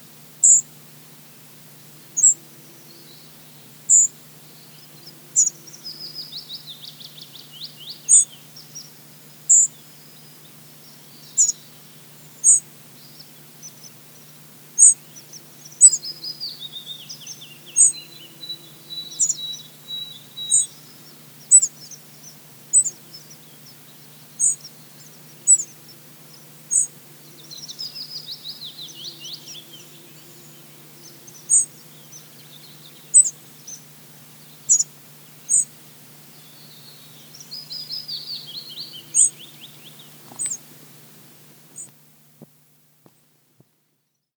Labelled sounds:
Spotted Flycatcher (Muscicapa striata)
- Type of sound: song